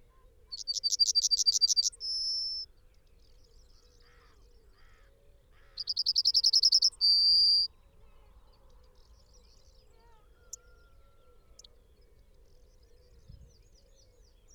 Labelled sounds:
Yellowhammer (Emberiza citrinella)